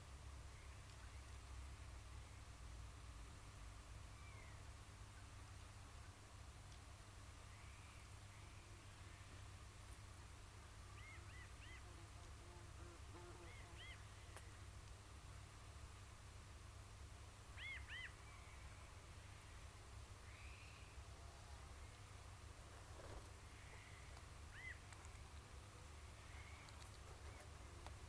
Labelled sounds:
Iberian Magpie (Cyanopica cooki)